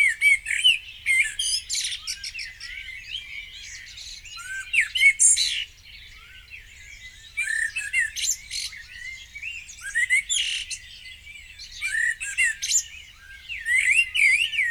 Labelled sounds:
Common Blackbird (Turdus merula)
- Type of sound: song